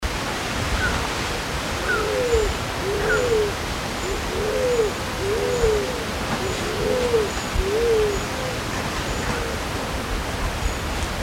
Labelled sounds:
Red-knobbed Imperial Pigeon (Ducula rubricera)
- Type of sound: song
- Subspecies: rufigula
- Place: lower Baranaigasi Ridge, Makira, Solomon Islands
- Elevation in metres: 350
- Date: 2006-12-05 09:45
- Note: Not seen. Tape ref. B 215-217